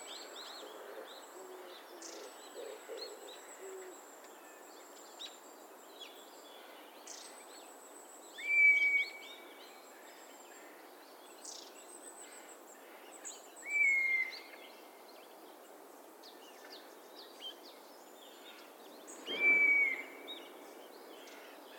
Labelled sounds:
White's Thrush (Zoothera aurea)
- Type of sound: song